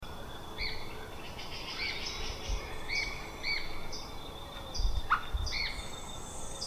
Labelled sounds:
Brown-crested Flycatcher (Myiarchus tyrannulus)
- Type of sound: call
- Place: Três Lagoas, Mato Grosso do Sul, Brazil
- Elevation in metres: 320
- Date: 2012-06-30 06:30